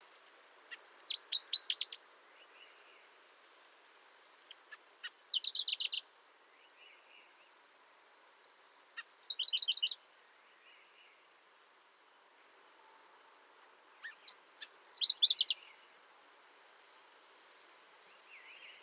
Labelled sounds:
Yellow-streaked Warbler (Phylloscopus armandii)
- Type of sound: song
- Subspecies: perplexus
- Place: Laoye Shan, Datong, Qinghai, China
- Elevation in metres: 2550
- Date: 2006-06-15 16:00
- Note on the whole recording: Dense hillside shrubland. Normalised 12dB HP 1200Hz